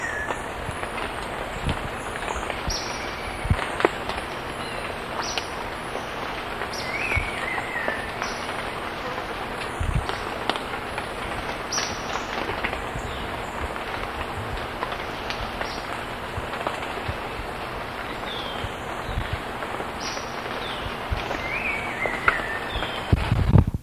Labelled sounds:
Ornate Flycatcher (Myiotriccus ornatus)
- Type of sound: song
- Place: Sumaco, trail to Camp 1, Provincia de Napo, Ecuador
- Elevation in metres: 1600
- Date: 2004-04-10 04:00